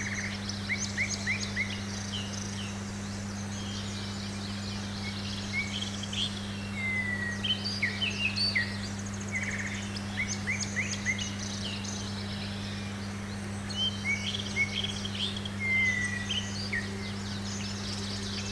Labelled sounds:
White-throated Rock Thrush (Monticola gularis)
- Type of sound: song